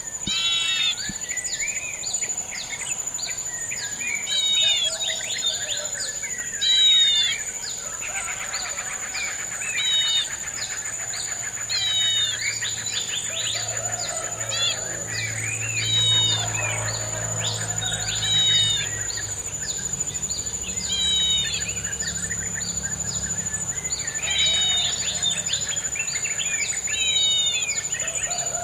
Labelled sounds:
Yellow-bellied Prinia (Prinia flaviventris)
- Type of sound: alarm call, call
- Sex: female, male
- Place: Kecamatan Selat, Kabupaten Kapuas, Kalimantan Tengah, Indonesia
- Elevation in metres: 0
- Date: 2015-04-12 05:00
- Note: Distressed by my presence